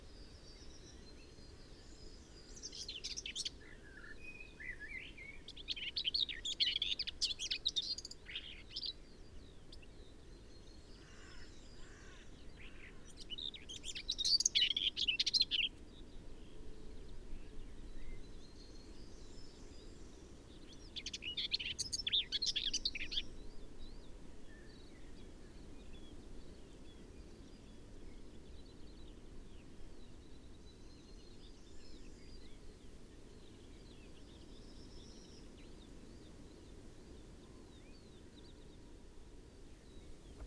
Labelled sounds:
Common Whitethroat (Curruca communis)
- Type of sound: song
- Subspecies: communis
- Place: Ryedale District (near West Lutton), North Yorkshire, England, United Kingdom
- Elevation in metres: 80
- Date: 2022-06-12 06:47